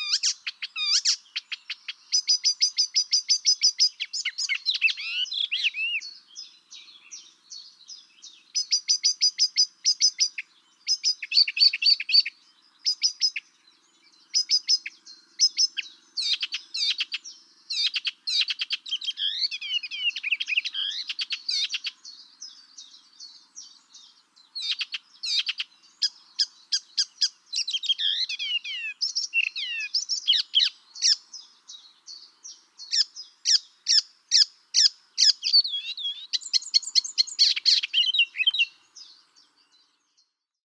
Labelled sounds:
Icterine Warbler (Hippolais icterina)
- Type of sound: song